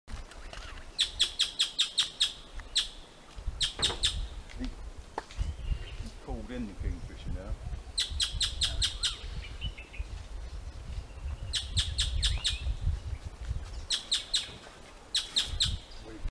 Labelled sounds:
Grey-headed Kingfisher (Halcyon leucocephala)
- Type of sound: call
- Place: Dhofar Governorate, Oman
- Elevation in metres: 50
- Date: 2016-05-20 09:00